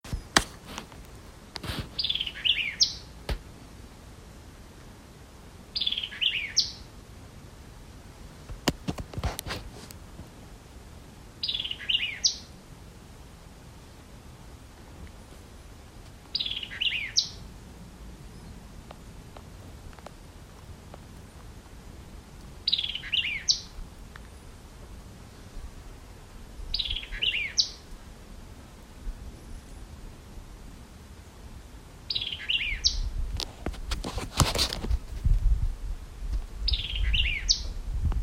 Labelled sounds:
White-eyed Vireo (Vireo griseus)
- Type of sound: song
- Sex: male
- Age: adult
- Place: CR 387, Merkel, Taylor County, Texas, United States
- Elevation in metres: 600
- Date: 2021-04-24 17:00
- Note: Amplified changed from Mp4 to Mp3 Up in the canopy of large live oak trees